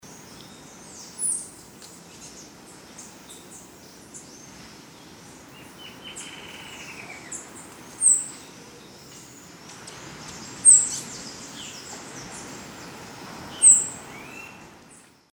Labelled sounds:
Blue Dacnis (Dacnis cayana)
- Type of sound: call
- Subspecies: paraguayensis
- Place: Ubatuba, SP. Praia Vermelha do Sul, Brazil
- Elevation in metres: 5
- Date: 2001-09-26 07:22
- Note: Garden of house beside the sea. Single male